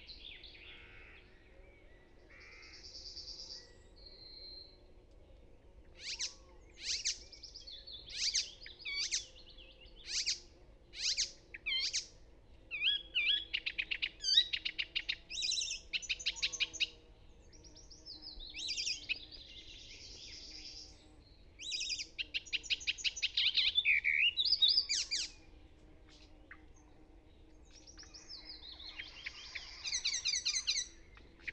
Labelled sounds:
Icterine Warbler (Hippolais icterina)